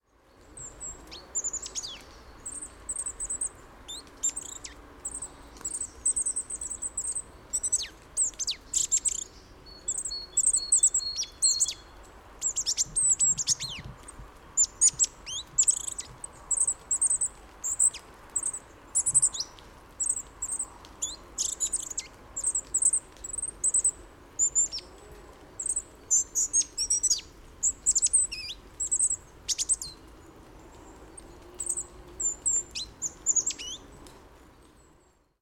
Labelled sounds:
Goldcrest (Regulus regulus)
- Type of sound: subsong
- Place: Jönköping, Jönköpings län, Sweden
- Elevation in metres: 240
- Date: 2014-03-01 10:00
- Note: Subsong